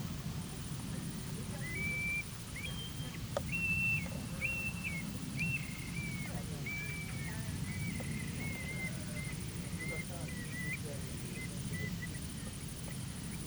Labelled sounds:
Eurasian Stone-curlew (Burhinus oedicnemus)
- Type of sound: song
- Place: Arrondissement de Gourdon (near Rocamadour), Lot, Occitanie, France
- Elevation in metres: 220
- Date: 2022-07-23 22:30